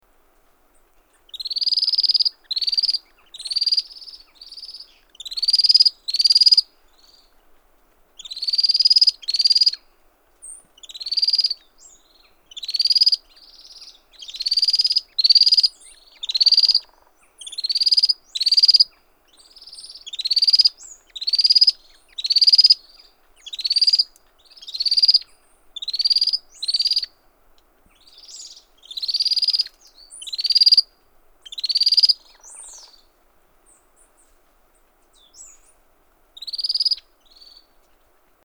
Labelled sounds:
Eye-ringed Thistletail (Asthenes palpebralis)
- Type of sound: song
- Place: Apalla-Andamarca Road, Junin, Peru
- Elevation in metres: 3200
- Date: 2011-09-30 11:00
- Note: natural vocalization; songs from a pair of countersinging birds moving around in dense, low bamboo